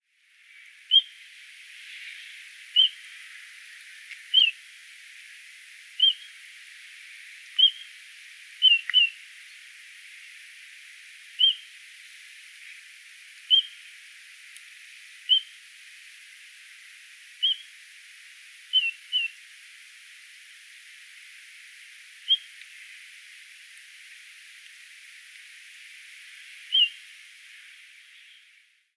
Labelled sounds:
Little Ringed Plover (Charadrius dubius)
- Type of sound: call
- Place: Kiesgrube Tettnanger Wald Tettnang Bodenseekreis FN, Baden-Württemberg, Germany
- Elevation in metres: 420
- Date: 2017-03-19 13:00